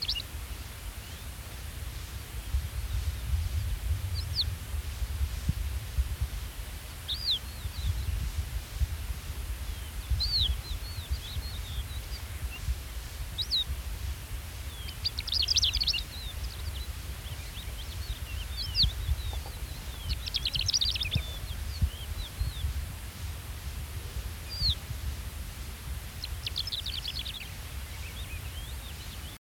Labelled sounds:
Greater Short-toed Lark (Calandrella brachydactyla)
- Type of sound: song